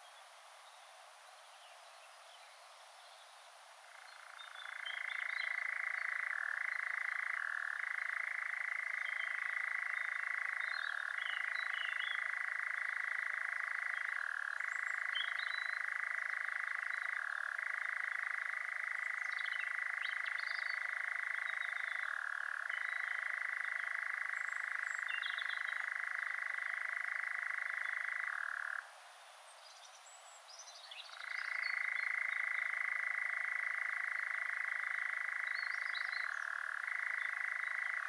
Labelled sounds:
European Nightjar (Caprimulgus europaeus)